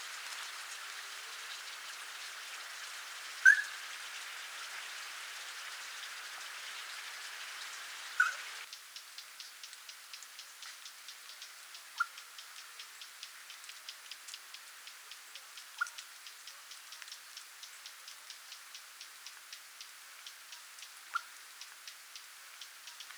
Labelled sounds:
Moustached Turca (Pteroptochos megapodius)
- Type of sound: call